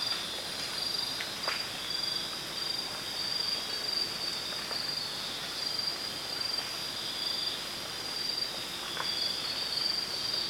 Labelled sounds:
Band-bellied Owl (Pulsatrix melanota)
- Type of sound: song